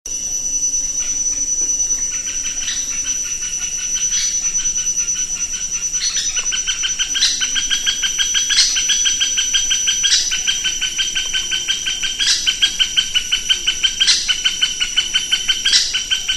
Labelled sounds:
Orange-backed Woodpecker (Reinwardtipicus validus)
- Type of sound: call
- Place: Sukadana, Gunung Peramas, West Kalimantan, Borneo, Indonesia
- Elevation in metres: 160
- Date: 1999-10-27
- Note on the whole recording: Agitated calls from two birds